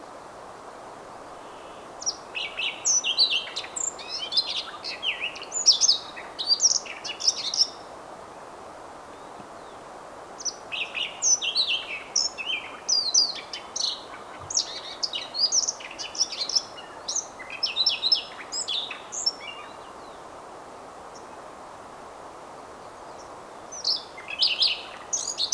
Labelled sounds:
Siberian Rubythroat (Calliope calliope)
- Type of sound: song